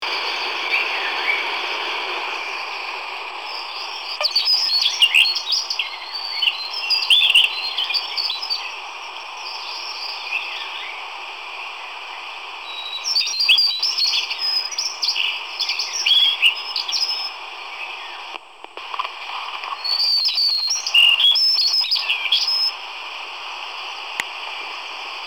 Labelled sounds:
Himalayan Shortwing (Brachypteryx cruralis)
- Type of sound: song
- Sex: male
- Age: adult
- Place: Nawngmun (near Kula Sat), Putao, Kachin, Myanmar
- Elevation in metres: 2300
- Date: 2009-03-21 07:00